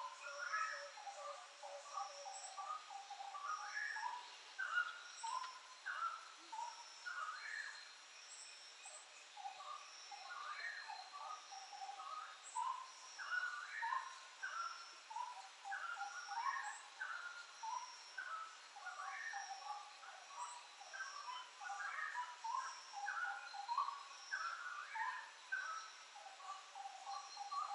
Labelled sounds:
Grey-cowled Wood Rail (Aramides cajaneus)
- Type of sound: song